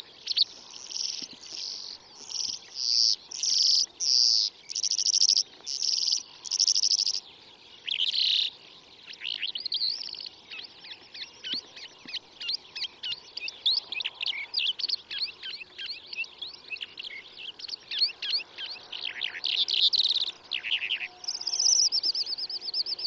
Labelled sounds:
Calandra Lark (Melanocorypha calandra)